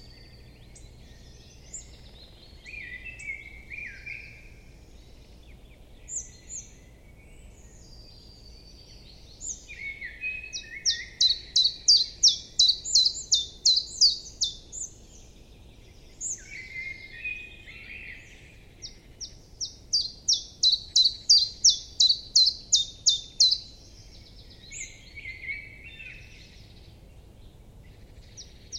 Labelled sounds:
Common Chiffchaff (Phylloscopus collybita)
- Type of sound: song